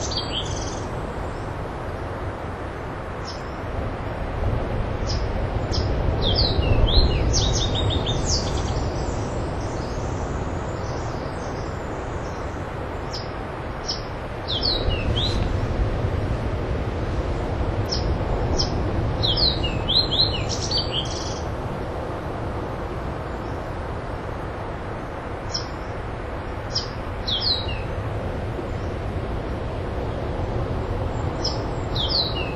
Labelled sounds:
Sooty Fox Sparrow (Passerella unalaschcensis)
- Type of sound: song